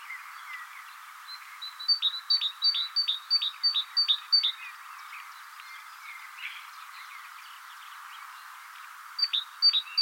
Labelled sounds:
Great Tit (Parus major)
- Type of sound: song